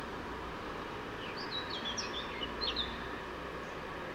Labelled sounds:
Eurasian Blackcap (Sylvia atricapilla)
- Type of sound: nocturnal flight call
- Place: Wendlohstraße (near Hamburg), Hamburg, Germany
- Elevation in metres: 10
- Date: 2021-04-18 23:30